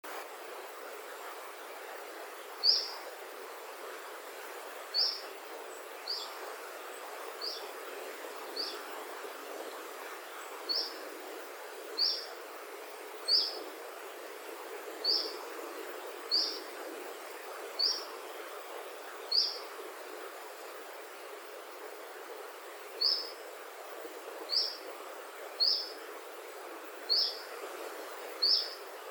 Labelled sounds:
Common Chiffchaff (Phylloscopus collybita)
- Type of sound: call
- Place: Augsburg, Siebentischwald, east of past Behringer Hof, Germany
- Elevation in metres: 500
- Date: 2017-08-15 12:00